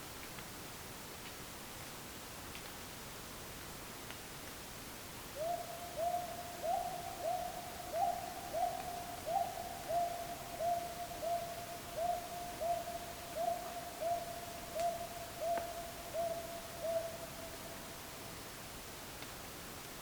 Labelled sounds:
Northern Boobook (Ninox japonica)
- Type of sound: song